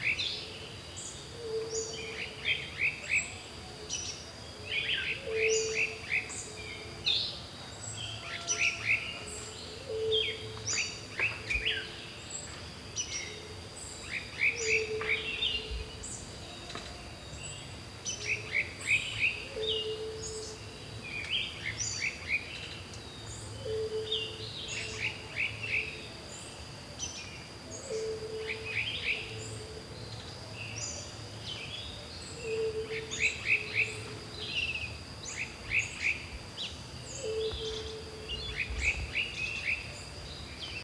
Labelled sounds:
Yellow-legged Thrush (Turdus flavipes)
- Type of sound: call